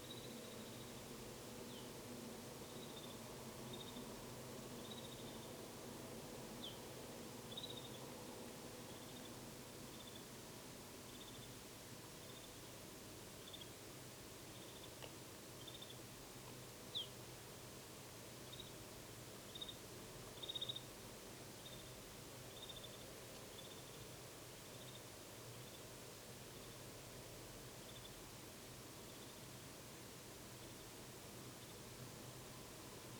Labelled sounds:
Snow Bunting (Plectrophenax nivalis)